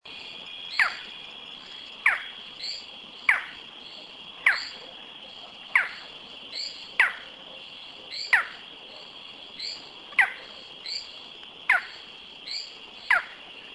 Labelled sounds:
Barred Forest Falcon (Micrastur ruficollis)
- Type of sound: song
- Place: Araripe National Forest, Crato, Ceará State, Brazil
- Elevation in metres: 650
- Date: 2006-12-31